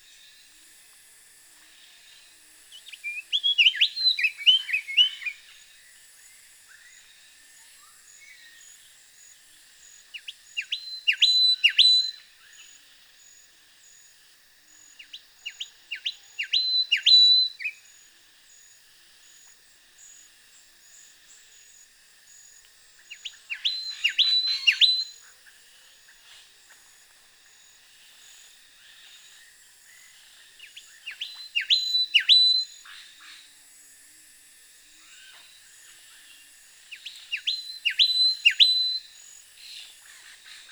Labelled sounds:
Drab Whistler (Pachycephala griseonota)
- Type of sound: song